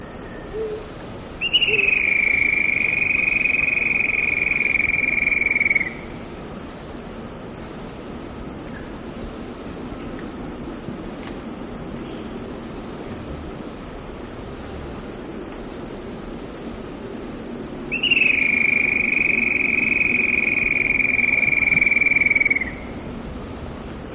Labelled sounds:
Yellow-billed Kingfisher (Syma torotoro)
- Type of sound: song
- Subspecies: pseustes
- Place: East Levee, Freeport, Papua, Indonesia
- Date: 2002-04-08 09:38